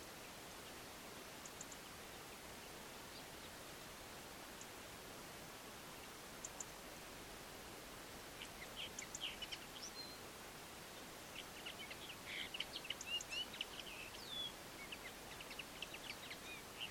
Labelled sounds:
Common Linnet (Linaria cannabina)